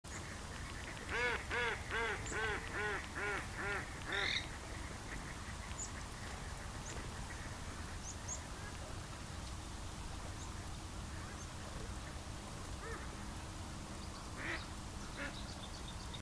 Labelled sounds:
Mallard (Anas platyrhynchos)
- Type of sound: call
- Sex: female
- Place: brazo del este, sevilla, andalucía, Spain
- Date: 2016-01-08
- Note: Grabación obtenida por audiotrampeo en un gran campo de eneas. Este paraje consiste en una serie de campos de arroz, zonas valdías, almajares, canales de irrigación con su vegetación riparia y algunas pequeñas charcas. Últimamente el eneal y carrizal están siendo sustituídos por tarays debido a la recurrente desecación del lugar y al sobrepastoreo